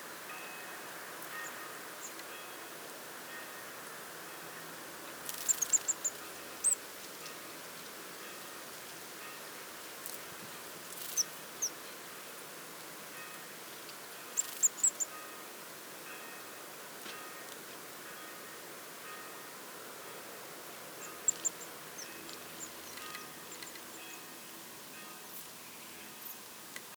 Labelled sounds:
Eurasian Blue Tit (Cyanistes caeruleus)